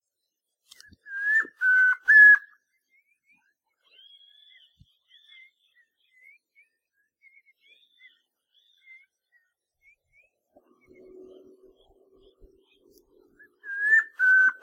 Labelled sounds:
Chestnut-crowned Antpitta (Grallaria ruficapilla)
- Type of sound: song
- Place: San Juan, Sesquilé, Cundinamarca, Colombia
- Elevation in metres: 2600
- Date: 2017-11-07 07:03